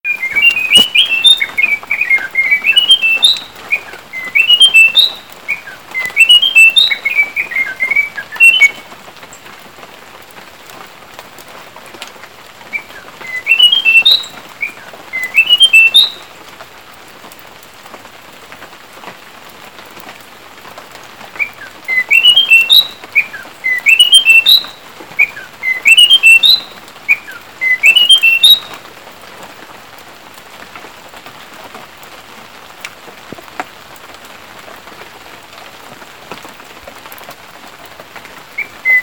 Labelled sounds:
Munchique Wood Wren (Henicorhina negreti)
- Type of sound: song
- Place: La Mesenia, Colombia
- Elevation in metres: 2500
- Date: 2017-11-17 11:06